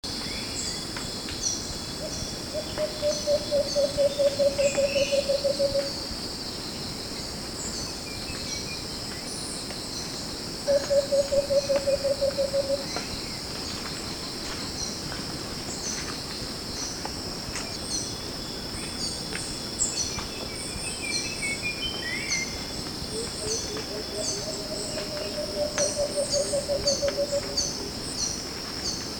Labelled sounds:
White-eared Brown Dove (Phapitreron leucotis)
- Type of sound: song
- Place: Davao City, Davao del Sur, Davao Region, Philippines
- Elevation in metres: 1100
- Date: 1985-03-27 06:15
- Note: At edge of forest near Eagle Camp above Baracatan